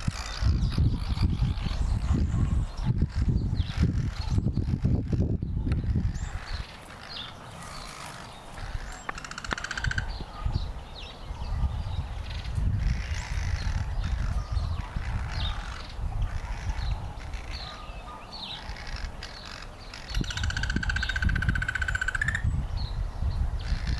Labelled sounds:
Crested Barbet (Trachyphonus vaillantii)